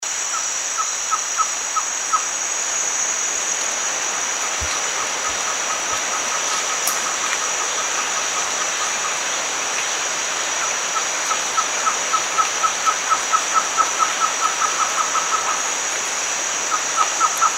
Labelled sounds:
Baird's Trogon (Trogon bairdii)
- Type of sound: song
- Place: Las Esquinas Rainforest Lodge, Puntarenas, Costa Rica
- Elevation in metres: 100
- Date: 2012-07-03
- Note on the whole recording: Waterfall in the background, filtered for water noise, two birds here same as XC106061